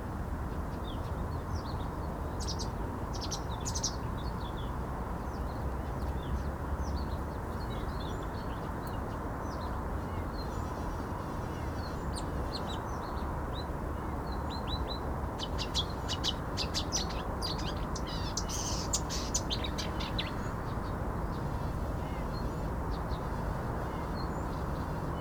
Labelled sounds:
Marsh Warbler (Acrocephalus palustris)
- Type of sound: song